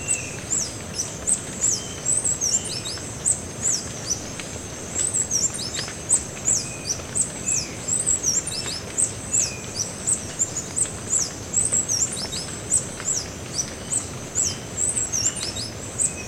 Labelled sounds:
Stripe-throated Hermit (Phaethornis striigularis)
- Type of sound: song